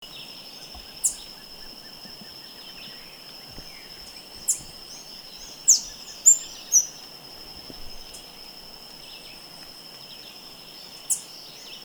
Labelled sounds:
Orange-headed Tanager (Thlypopsis sordida)
- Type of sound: call
- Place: Alagoinhas, Bahia, Brazil
- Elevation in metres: 150
- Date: 2014-03-21 08:30
- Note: FCF 0828 - Fonoteca Casa da Floresta